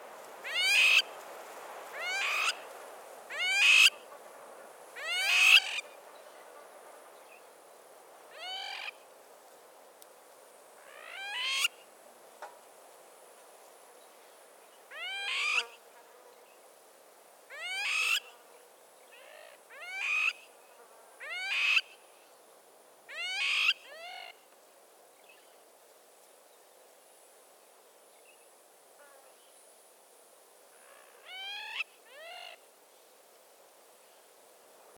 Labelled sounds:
Crowned Lapwing (Vanellus coronatus)
- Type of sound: call